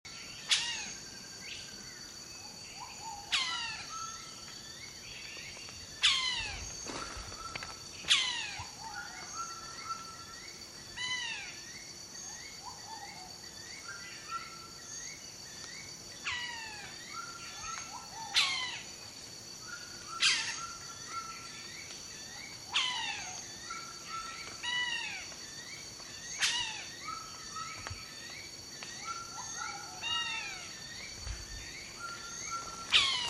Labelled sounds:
Amazonian Barred Woodcreeper (Dendrocolaptes certhia)
- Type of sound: call
- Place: near Mishana Village, Peru
- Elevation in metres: 100
- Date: 2006-01-24